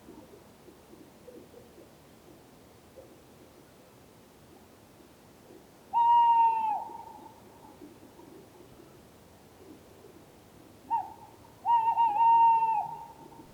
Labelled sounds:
Tawny Owl (Strix aluco)
- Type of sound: song